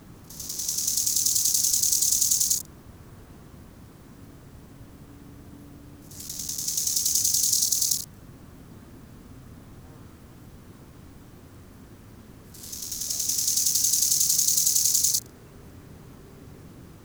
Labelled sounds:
Chorthippus biguttulus
- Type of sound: calling song
- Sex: male
- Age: adult
- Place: Eijs, Railway verge Eijs, Netherlands
- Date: 1992-08-16
- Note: op 0.00(3x)